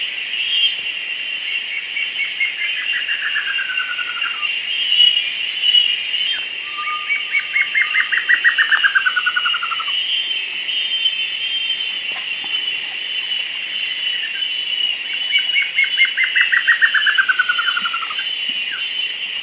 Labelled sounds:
Plain Antvireo (Dysithamnus mentalis)
- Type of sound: call, song
- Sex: female, male
- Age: adult
- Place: Taquaral de Goiás, Taquaral de Goiás, Goiás, Brazil
- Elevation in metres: 750
- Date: 2021-10-21 9:47